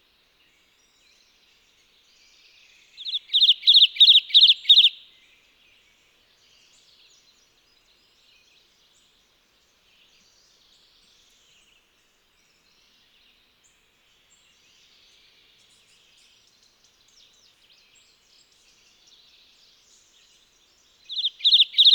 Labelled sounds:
Kentucky Warbler (Geothlypis formosa)
- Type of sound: song